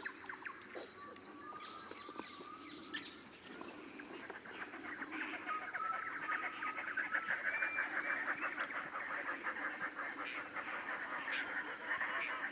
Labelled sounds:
Thrush-like Wren (Campylorhynchus turdinus)